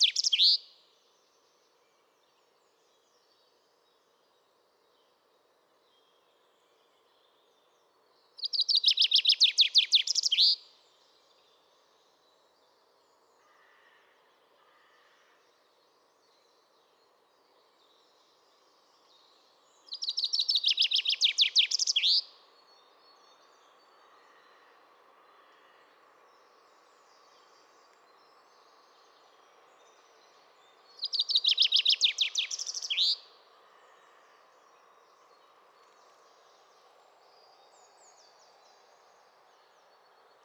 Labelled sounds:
Common Chaffinch (Fringilla coelebs)
- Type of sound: song